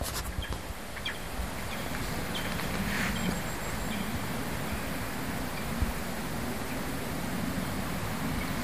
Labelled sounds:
Peregrine Falcon (Falco peregrinus)
- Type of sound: flight call
- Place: Rožmitál pod Třemšínem, Příbram District, Central Bohemian Region, Czech Republic
- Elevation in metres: 650
- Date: 2016-05-22 15:30
- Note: Heard this flight call while walking in the woods. It appeared very quickly and very quickly disappeared (I had my phone out thankfully, so I was able to record it), so it was most probably a flyover